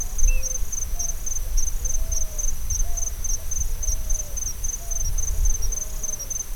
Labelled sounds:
Picazuro Pigeon (Patagioenas picazuro)
- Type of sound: song
- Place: Parque Nacional Serra da Canastra, São Roque de Minas, MG, Brazil
- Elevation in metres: 1100
- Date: 2016-12-24 05:00